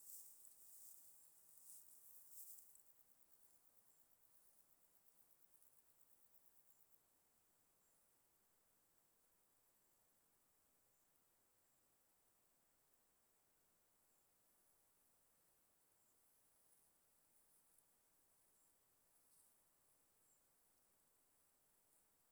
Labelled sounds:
Chorthippus binotatus
- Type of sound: calling song
- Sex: male
- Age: adult
- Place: (Aragon - Huesca); S Otin, El Cajigar, Rodellar – Otin footpath; 27VII2021 loc2, Spain
- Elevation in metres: 1040
- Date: 2021-07-27 15:14